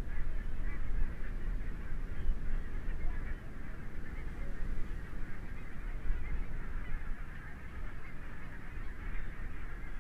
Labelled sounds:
Barnacle Goose (Branta leucopsis)